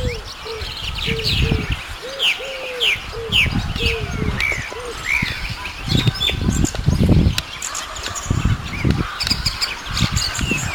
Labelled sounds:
Song Thrush (Turdus philomelos)
- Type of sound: song